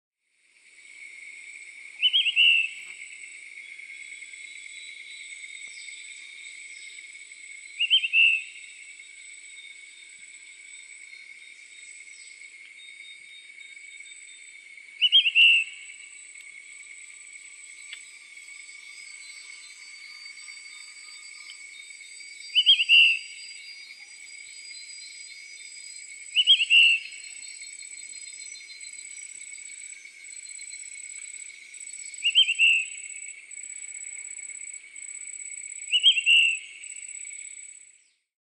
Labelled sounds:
Tiny Tyrant-Manakin (Tyranneutes virescens)
- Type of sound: song
- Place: Mozeskreek area, W Suriname, Suriname
- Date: 2014-03-14